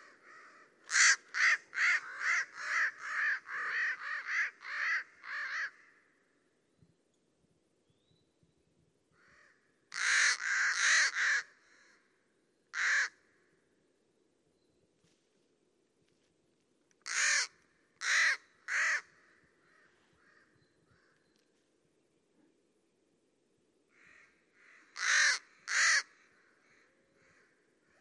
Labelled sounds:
Hispaniolan Palm Crow (Corvus palmarum)
- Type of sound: call